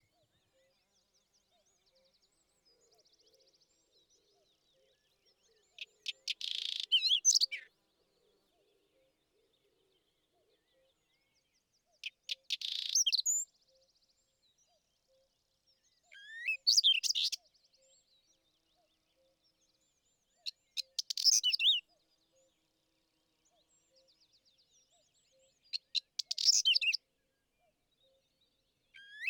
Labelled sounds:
Whinchat (Saxicola rubetra)
- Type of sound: imitation, song
- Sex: male
- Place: Northumberland, England, United Kingdom
- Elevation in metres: 280
- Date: 2017-05-19 06:00
- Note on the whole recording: very close, mic placed 20cm from song perch